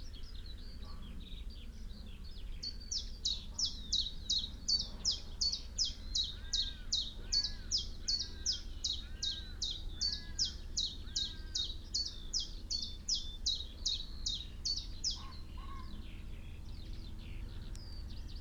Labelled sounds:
Carrion Crow (Corvus corone)